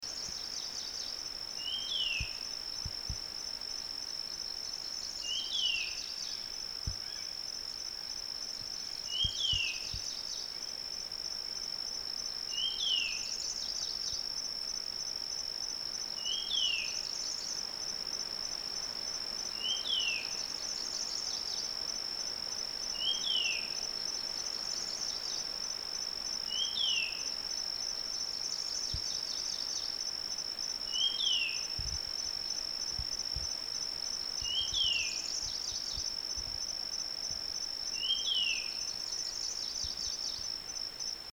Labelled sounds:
Puff-throated Babbler (Pellorneum ruficeps)
- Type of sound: call
- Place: Andong Bor Community Forest, Oddar Meanchey Province, Cambodia
- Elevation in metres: 60
- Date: 2010-11-09 08:00